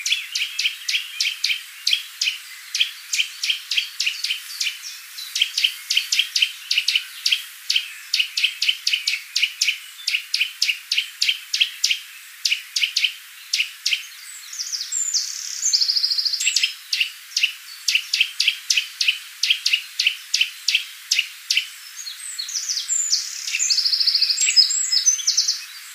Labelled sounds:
Eurasian Nuthatch (Sitta europaea)
- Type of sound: call
- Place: Montardon, Pyrénées-Atlantiques, Aquitaine, France
- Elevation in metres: 200
- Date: 2013-06-01 11:00